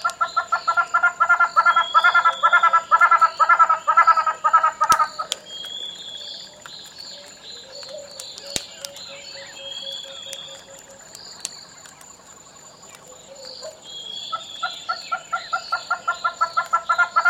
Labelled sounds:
Southern Red-billed Hornbill (Tockus rufirostris)
- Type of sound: call